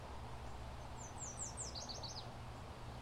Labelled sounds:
American Yellow Warbler (Setophaga aestiva)
- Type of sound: song
- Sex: male
- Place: Washington Irving Memorial Park and Arboretum (near Bixby), Tulsa County, Oklahoma, United States
- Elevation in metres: 180
- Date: 2020-05-14 07:30